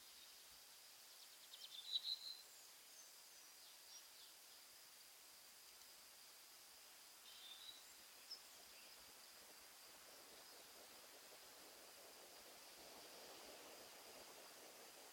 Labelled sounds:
Semicollared Flycatcher (Ficedula semitorquata)
- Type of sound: song